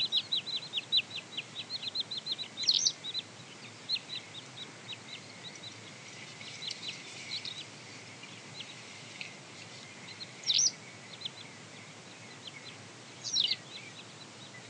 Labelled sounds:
Citrine Wagtail (Motacilla citreola)